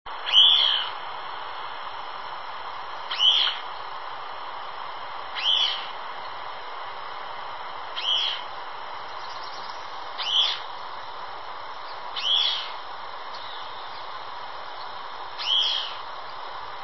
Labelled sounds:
Large-tailed Antshrike (Mackenziaena leachii)
- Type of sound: call
- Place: Araucarias National Park, Passos Maia, Santa Catarina, Brazil
- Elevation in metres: 850
- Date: 2006-04-04 11:15